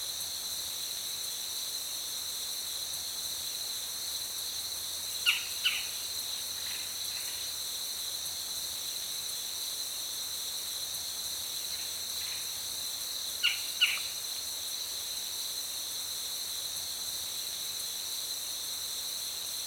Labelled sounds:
Red-bellied Woodpecker (Melanerpes carolinus)
- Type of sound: call